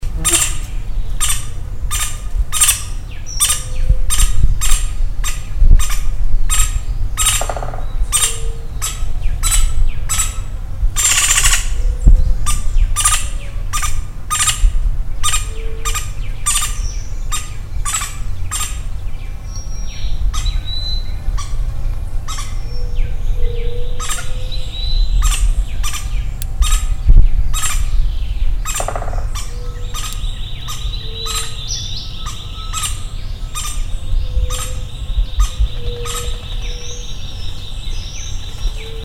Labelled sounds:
Crimson-crested Woodpecker (Campephilus melanoleucos)
- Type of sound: song
- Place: Colombia Parque Nacional Natural Macuira, Colombia
- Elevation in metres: 500
- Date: 2005-07-05 08:00